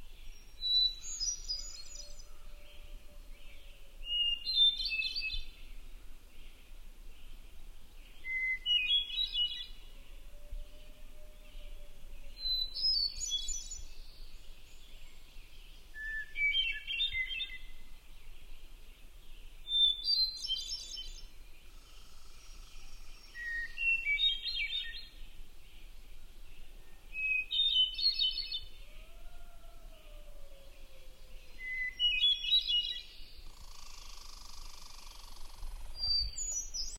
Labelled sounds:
Hermit Thrush (Catharus guttatus)
- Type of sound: song